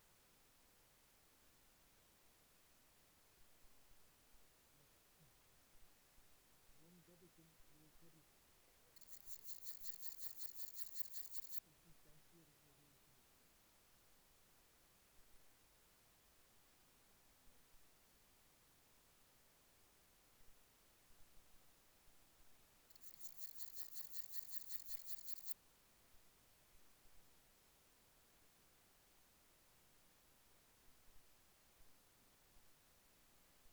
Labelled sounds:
Panaitoliko Greek Bush-cricket (Parnassiana panaetolikon)
- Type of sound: calling song